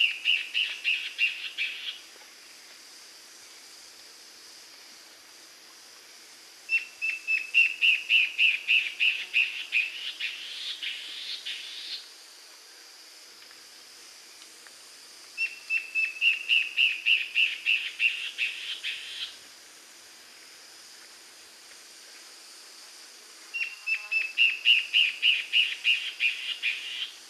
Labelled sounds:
Yellow-breasted Warbling Antbird (Hypocnemis subflava)